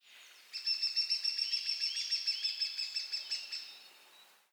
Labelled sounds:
Lesser Spotted Woodpecker (Dryobates minor)
- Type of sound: song
- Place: Gießen (near Hungen), Gießen, Hessen, Germany
- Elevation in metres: 220
- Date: 2021-02-28 14:00